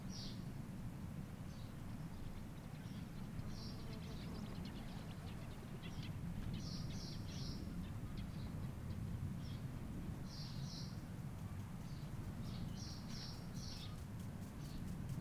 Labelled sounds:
Sicilian Match Grasshopper (Ochrilidia sicula)
- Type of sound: calling song
- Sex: male
- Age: adult
- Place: Sicily, Riserva Naturale Foce del Fiume Belice, near Marinella, 16V2006 loc2, Italy
- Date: 2006-05-16 14:48
- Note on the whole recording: male